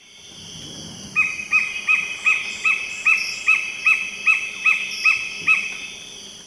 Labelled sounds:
Greater Racket-tailed Drongo (Dicrurus paradiseus)
- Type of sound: call
- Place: Huai Kha Khaeng Wildlife Sanctuary, Mae Poen District, Nakhon Sawan, Thailand
- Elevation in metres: 220
- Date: 2014-07-23 09:00